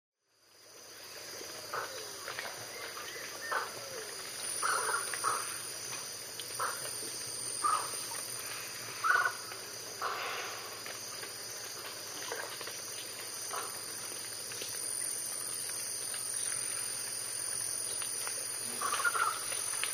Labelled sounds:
Greater Ani (Crotophaga major)
- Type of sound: call
- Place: Caño La Rompida, Vichada, Colombia
- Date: 2021-11-21 16:30